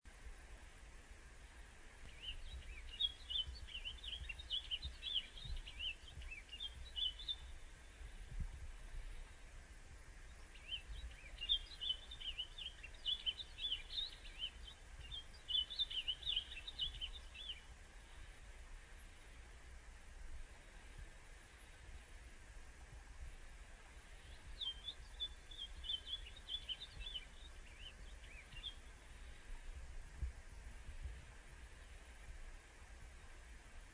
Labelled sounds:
Ultramarine Grosbeak (Cyanoloxia brissonii)
- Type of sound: song
- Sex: female, male
- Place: Reserva Guaraní, Misiones, -26.55, -54.13, Argentina
- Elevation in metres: 460
- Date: 2005-04-01 08:00
- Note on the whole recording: Songs of a grosbeak pair in thick undergrowth near a stream. After playback the birds were seen and produced the sharp calls. Probably the same birds of XC437009, recorded in the same spot